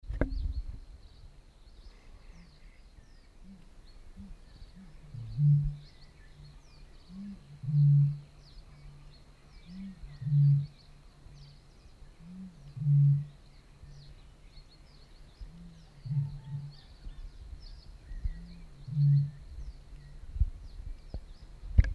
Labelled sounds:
Eurasian Bittern (Botaurus stellaris)
- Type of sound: song
- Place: Gmina Milicz (near Tworzymirki), Milicz County, Lower Silesian Voivodeship, Poland
- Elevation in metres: 110
- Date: 2017-04-18 05:00